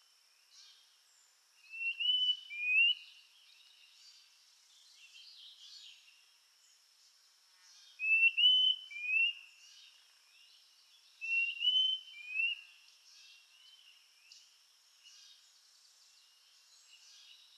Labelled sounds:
Greater Pewee (Contopus pertinax)